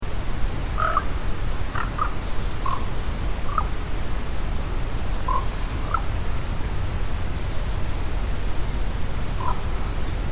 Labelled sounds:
Northern Raven (Corvus corax)
- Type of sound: call
- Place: UBC campus, north shore, Vancouver, BC, Canada
- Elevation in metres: 50
- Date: 2009-07-27 7:00